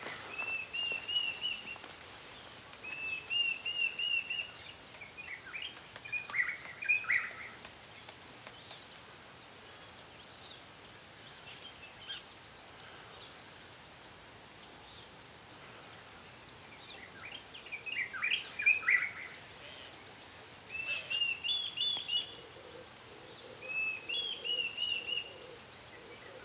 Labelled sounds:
Diederik Cuckoo (Chrysococcyx caprius)
- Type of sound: song
- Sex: male
- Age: adult
- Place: Lake Nakuru Lodge, Nakuru National Park, Nakuru County, Kenya
- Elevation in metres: 1800
- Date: 2023-09-06 06:47
- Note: Bird singing in acacia woodland in lodge grounds. Recording amplified and high pass filter applied using Audacity